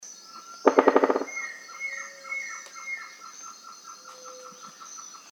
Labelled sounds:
Crimson-crested Woodpecker (Campephilus melanoleucos)
- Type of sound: drumming
- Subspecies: melanoleucos
- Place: Shiripuno Amazon Lodge, Huaorani reserve, border of Orellana and Pastaza, Ecuador
- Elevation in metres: 220
- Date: 2007-05-11 06:36